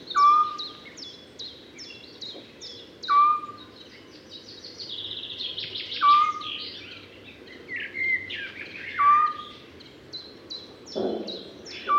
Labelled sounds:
Eurasian Scops Owl (Otus scops)
- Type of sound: song
- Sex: male
- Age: adult
- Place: Belgium
- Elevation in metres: 50
- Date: 2023-05-20 22:00
- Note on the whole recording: What a nice specie in Belgium, overshooting during the migration. The bird stays for around 4 weeks. +6dB, HP filter 1000hz, -6dB